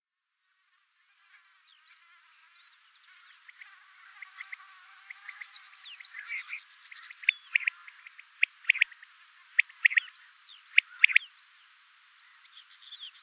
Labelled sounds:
Common Quail (Coturnix coturnix)
- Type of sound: call, song
- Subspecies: coturnix
- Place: Balyksor lake, Aqmola province, Kazakhstan
- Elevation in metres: 340
- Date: 2013-05-08 18:00